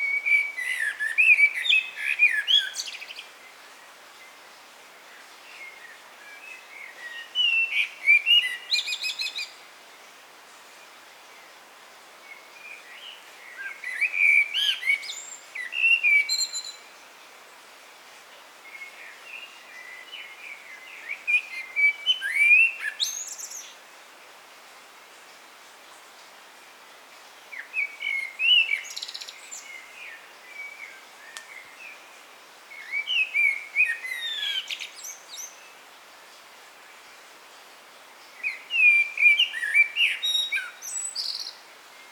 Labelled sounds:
Common Blackbird (Turdus merula)
- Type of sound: song